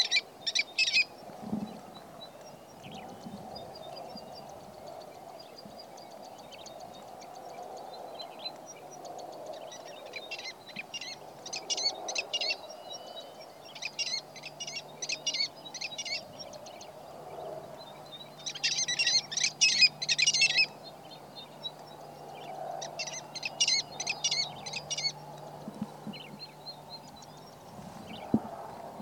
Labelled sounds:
Orange River Francolin (Scleroptila gutturalis)
- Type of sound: call